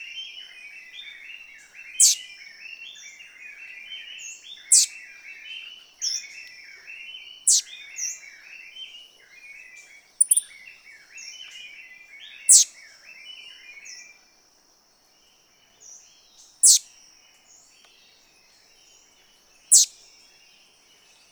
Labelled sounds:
Silver-throated Tanager (Tangara icterocephala)
- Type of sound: call